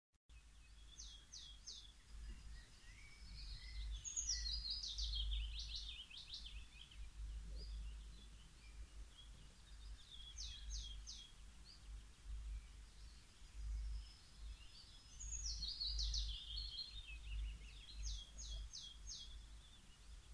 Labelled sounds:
Willow Tit (Poecile montanus)
- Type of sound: song
- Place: Brandenburg (near Jüterbog), Brandenburg, Germany
- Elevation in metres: 100
- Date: 2017-05-23 05:30